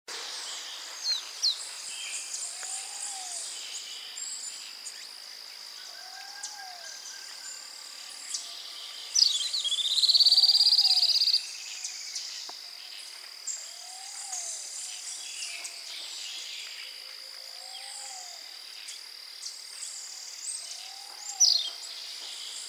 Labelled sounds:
Foothill Elaenia (Myiopagis olallai)
- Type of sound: call, song
- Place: Ridge NE of Puerto Ocopa, Junin dept., Peru
- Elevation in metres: 1350
- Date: 2012-06-24 07:35
- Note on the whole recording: Probably delayed response to playback from the same bird as XC105085 perched in crown of isolated Inga tree at edge of recently-cleared patch in upper tropical forest. Used Andrew Spencer's recordings from Ecuador for playback. Perched about 14m up. Photo: